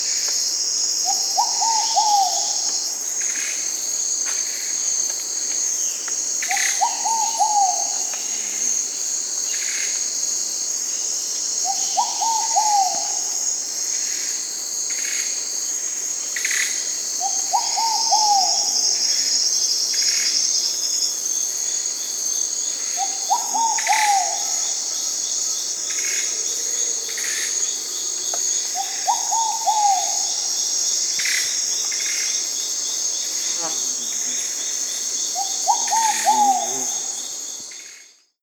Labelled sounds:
Ruddy Pigeon (Patagioenas subvinacea)
- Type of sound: song
- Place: Sani Lodge, Sucumbíos, Ecuador
- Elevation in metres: 240
- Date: 2019-05-17 09:00